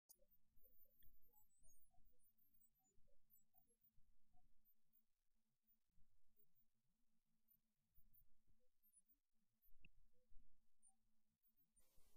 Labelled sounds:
Swallow-tailed Bee-eater (Merops hirundineus)
- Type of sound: call
- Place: manga vlei, hwange, Zimbabwe
- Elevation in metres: 1020
- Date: 2012-02-22 12:00